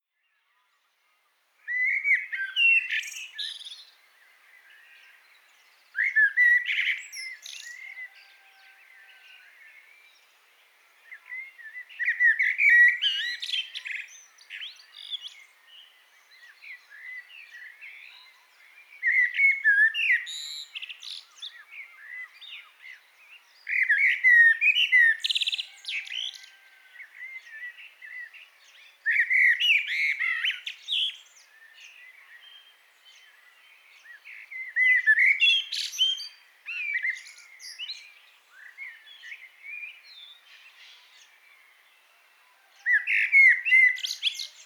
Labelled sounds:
Common Blackbird (Turdus merula)
- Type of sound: song
- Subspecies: merula
- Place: Haamstede, Schouwen-Duiveland, Netherlands
- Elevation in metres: 0
- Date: 2020-05-10 04:53